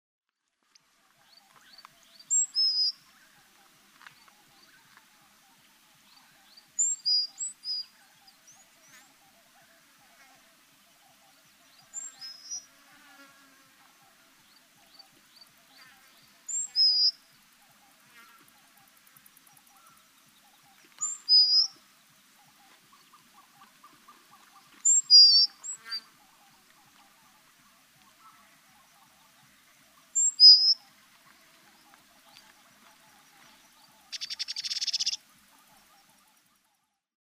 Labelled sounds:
Red-cheeked Cordon-bleu (Uraeginthus bengalus)